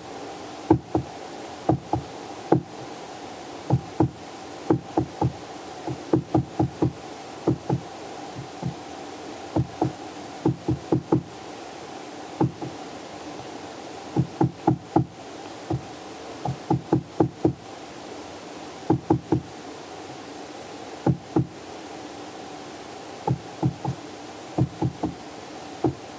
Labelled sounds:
Black Woodpecker (Dryocopus martius)
- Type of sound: drumming